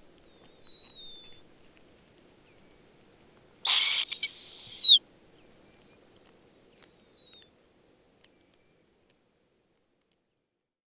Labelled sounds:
Snowy Owl (Bubo scandiacus)